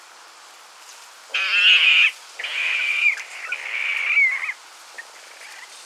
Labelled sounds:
Water Rail (Rallus aquaticus)
- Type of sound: call, song
- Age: adult
- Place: Alter Flugplatz in Frankfurt-Bonames (near Frankfurt am Main), Darmstadt, Hessen, Germany
- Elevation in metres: 100
- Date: 2021-03-26 12:00